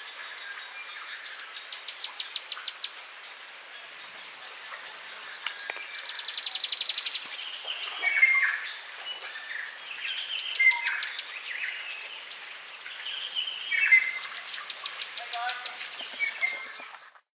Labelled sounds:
Whitehead (Mohoua albicilla)